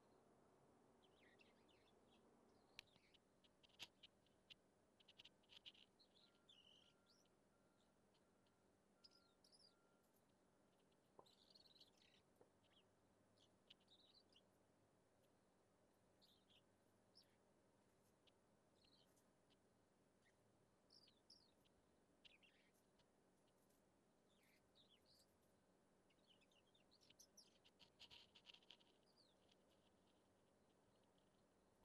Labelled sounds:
Rock Wren (Salpinctes obsoletus)
- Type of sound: song
- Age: adult
- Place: Nunn, Weld County, Colorado, United States
- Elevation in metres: 1600
- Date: 2020-09-01 08:00
- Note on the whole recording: Photoed, too